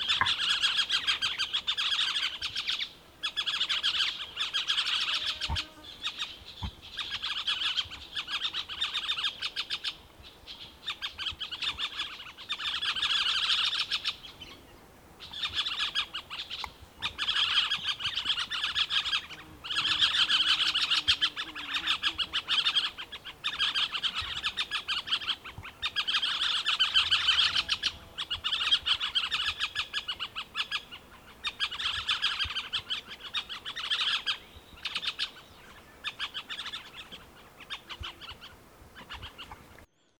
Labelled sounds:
Andean Parakeet (Bolborhynchus orbygnesius)
- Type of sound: call